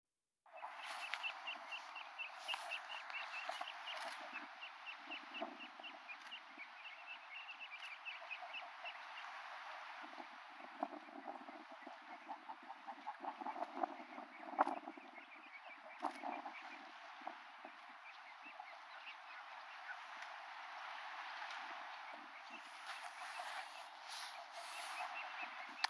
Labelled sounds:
Common Eider (Somateria mollissima)
- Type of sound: begging call, call
- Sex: female
- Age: adult, juvenile
- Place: Helsinki, Helsinki, Uusimaa, Finland
- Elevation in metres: 10
- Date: 2022-05-31 15:30